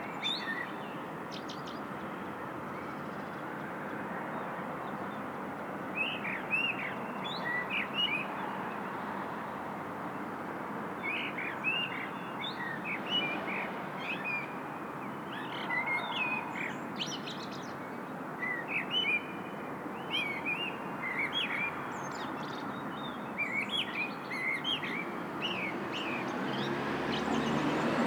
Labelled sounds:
Common Blackbird (Turdus merula)